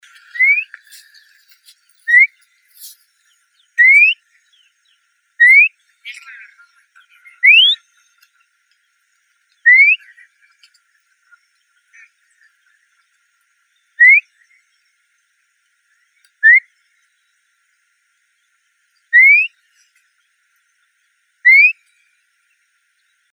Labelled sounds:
Orange-backed Troupial (Icterus croconotus)
- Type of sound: call, subsong
- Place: Vereda Sonora, Piamonte - Cauca, Colombia
- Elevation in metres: 440
- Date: 2020-07-19 10:00